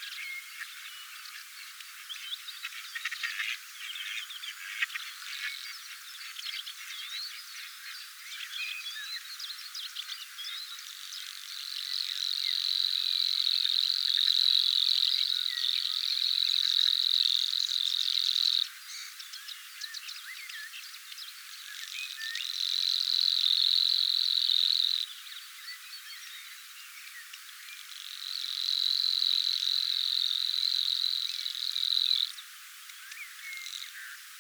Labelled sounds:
Savi's Warbler (Locustella luscinioides)
- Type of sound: song